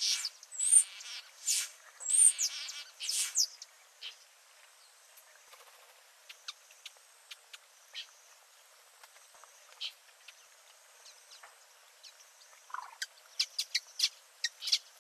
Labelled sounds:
Black-headed Weaver (Ploceus melanocephalus)